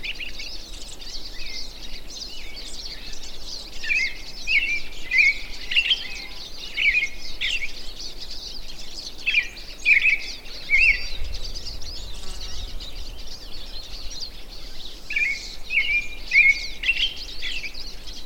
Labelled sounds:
American Robin (Turdus migratorius)
- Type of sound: song